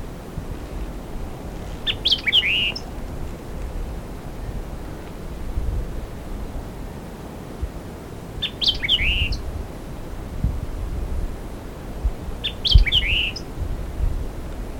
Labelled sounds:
White-eyed Vireo (Vireo griseus)
- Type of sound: song